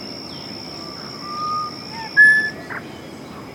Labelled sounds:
Niceforo's Wren (Thryophilus nicefori)
- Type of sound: song
- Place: Floridablanca, Santander, Colombia
- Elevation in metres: 1300
- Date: 2021-12-01 07:00